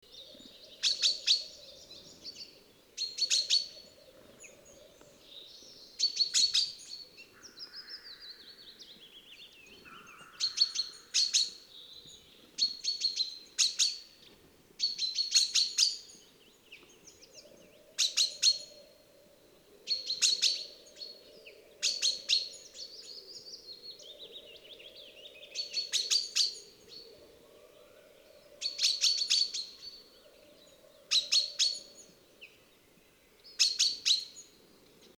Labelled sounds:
Common Chaffinch (Fringilla coelebs)
- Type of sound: alarm call
- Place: Tivedens National Park, Västergötland, Sweden
- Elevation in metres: 170
- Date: 2011-04-24 06:00